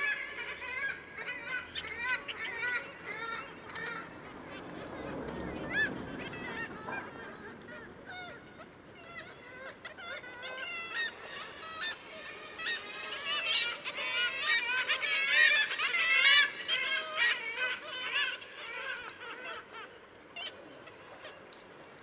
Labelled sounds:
Black-legged Kittiwake (Rissa tridactyla)
- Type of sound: call